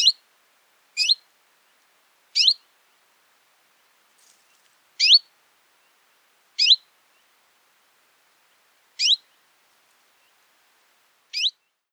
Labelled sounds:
Common Chiffchaff (Phylloscopus collybita)
- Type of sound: call